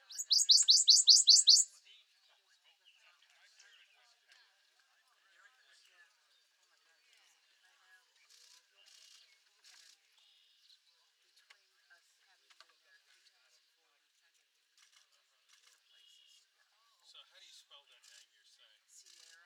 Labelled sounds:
Prothonotary Warbler (Protonotaria citrea)
- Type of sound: song